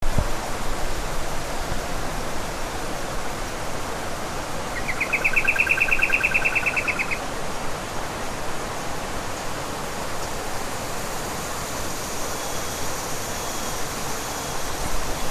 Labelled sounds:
Dusky Antbird (Cercomacroides tyrannina)
- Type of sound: song
- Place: Villavicencio, Meta, Colombia
- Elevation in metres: 800
- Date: 2013-01-25 12:00